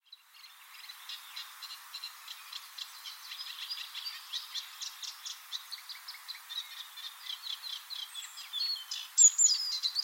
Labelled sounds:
Eurasian Reed Warbler (Acrocephalus scirpaceus)
- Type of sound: song
- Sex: male
- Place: Estuário do Âncora, Caminha, Viana do Castelo, Portugal
- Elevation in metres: 0
- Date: 2021-06-18 19:04